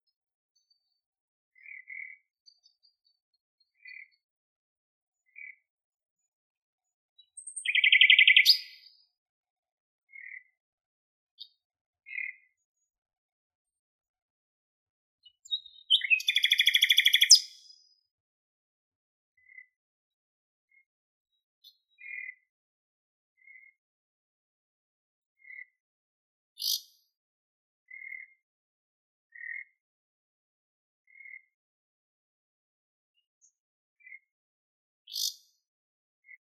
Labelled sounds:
Common Nightingale (Luscinia megarhynchos)